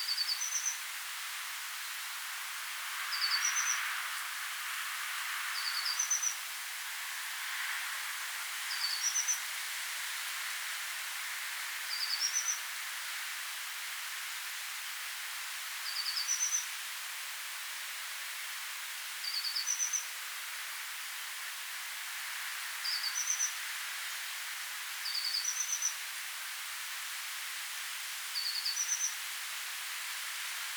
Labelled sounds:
Eurasian Blue Tit (Cyanistes caeruleus)
- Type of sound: song